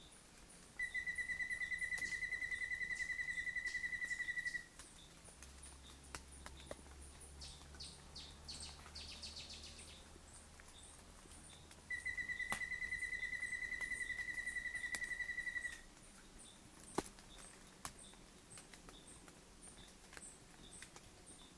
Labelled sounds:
Chestnut Antpitta (Grallaria blakei)
- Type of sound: song
- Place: Trocha Mono, Reserva Abra Patricia-Alto Nieva, Amazonas, Peru
- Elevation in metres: 2310
- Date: 2011-06-15 07:06
- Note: After playback. Distance to mic. 6m, seen on or within 0.2m of ground. Same individual